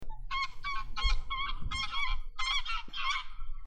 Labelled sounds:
Greylag Goose (Anser anser)
- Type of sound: flight call
- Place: Halmstad Hamnutfyllnad, Sweden
- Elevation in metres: 0
- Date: 2013-04-03 18:30